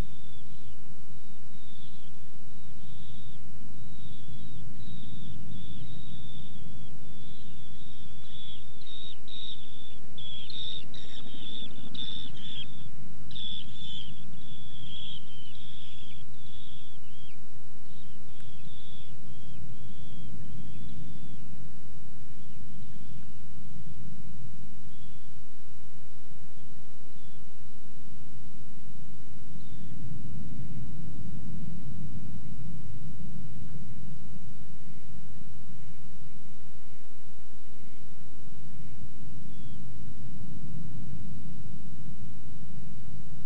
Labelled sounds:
Dunlin (Calidris alpina)
- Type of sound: nocturnal flight call